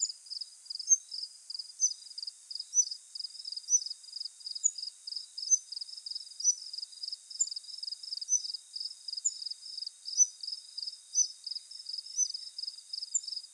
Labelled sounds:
Blue-throated Mountaingem (Lampornis clemenciae)
- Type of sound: song